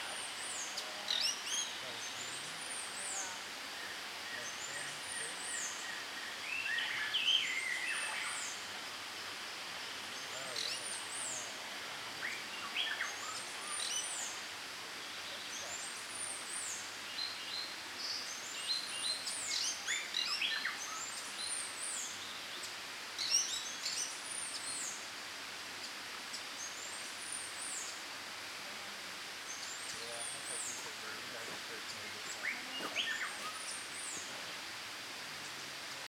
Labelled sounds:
Crested Ant Tanager (Habia cristata)
- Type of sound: song
- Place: Líbano, Tolima, Colombia
- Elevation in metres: 1800
- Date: 2008-02-15 06:30